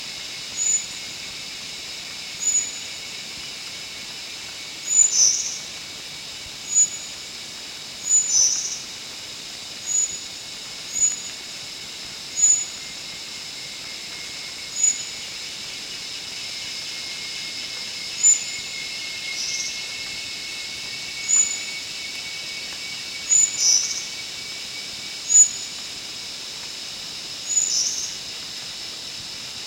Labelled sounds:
Rufous-chested Flycatcher (Ficedula dumetoria)
- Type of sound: song
- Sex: male
- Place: Sandakan District (near Sandakan), Bahagian Sandakan, Sabah, Malaysia
- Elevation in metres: 40
- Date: 1982-12-20 10:30
- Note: One male in understorey of primary forest